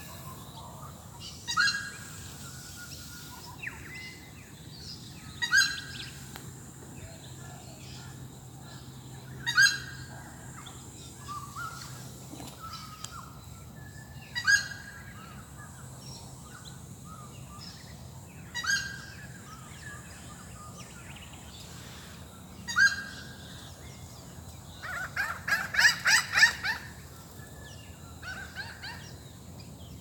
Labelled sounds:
Noisy Friarbird (Philemon corniculatus)
- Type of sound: call